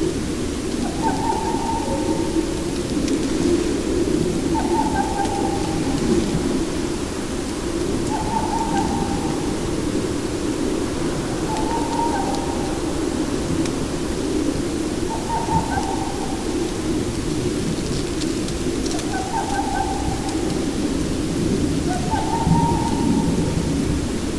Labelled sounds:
Boreal Owl (Aegolius funereus)
- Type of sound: song